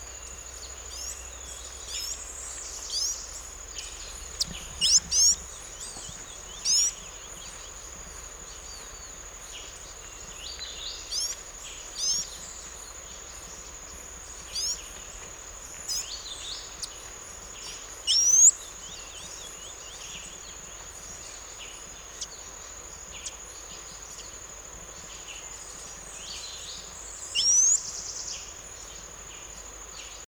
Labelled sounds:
Grey-and-gold Tanager (Poecilostreptus palmeri)
- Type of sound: call